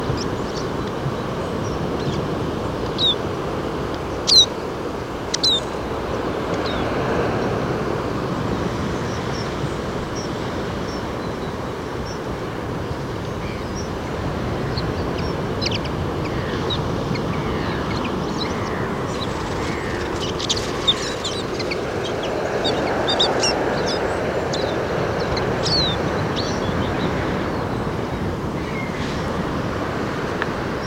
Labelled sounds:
Eurasian Siskin (Spinus spinus)
- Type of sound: flight call
- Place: Ireland (near Tara Hill), Wexford, County Wexford, Ireland
- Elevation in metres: 240
- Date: 2021-10-29 09:00